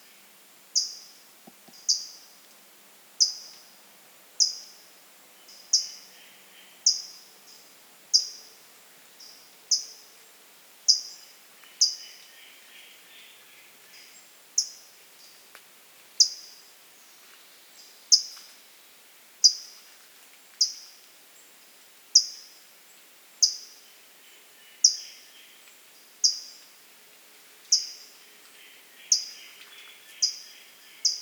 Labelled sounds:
Hooded Warbler (Setophaga citrina)
- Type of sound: call